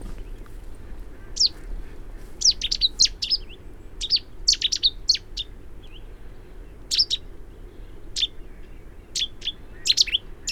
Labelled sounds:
Cetti's Warbler (Cettia cetti)
- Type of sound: song
- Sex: male
- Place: Suffolk Coastal District, Suffolk, England, United Kingdom
- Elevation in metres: 0
- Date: 2012-09-09 07:13
- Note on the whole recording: Cetti's warbler song ... not filtered ... parabolic